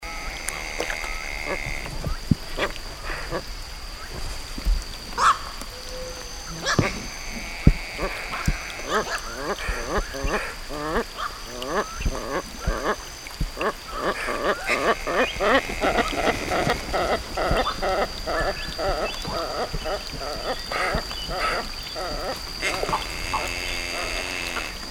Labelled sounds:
Orinoco Goose (Neochen jubata)
- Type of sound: call, flight call
- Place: Rio Ipurupuru, Beni Department, Bolivia
- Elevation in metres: 140
- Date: 2014-09-04 18:00
- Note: Alarm calls and then calls in flight from a pair flushed from bank of narrow river near dusk. One indivudal (male?) gave whistles, while the other gave the rising grunts